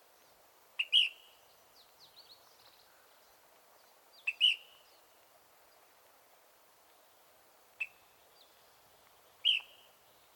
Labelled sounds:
Ash-throated Flycatcher (Myiarchus cinerascens)
- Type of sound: call